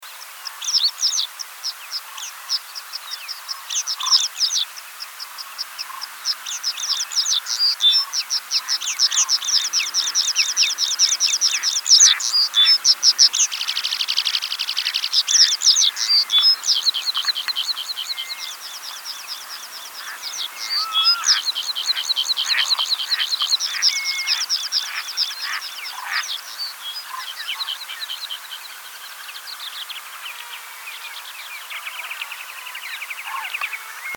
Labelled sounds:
Blyth's Pipit (Anthus godlewskii)
- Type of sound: song
- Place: Alyas Park Lake, Ulziit, Övörkhangai, Mongolia
- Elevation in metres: 1700
- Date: 2017-06-01 12:13
- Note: Over marshland, which seems unusual for this species